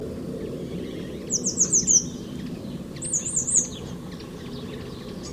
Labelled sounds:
Grey Wagtail (Motacilla cinerea)
- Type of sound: call
- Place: St Mary's, Isles of Scilly, England, United Kingdom
- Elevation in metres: 10
- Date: 2017-10-04 07:15